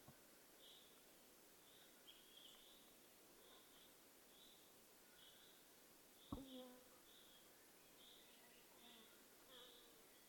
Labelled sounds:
Grey-headed Woodpecker (Picus canus)
- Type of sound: drumming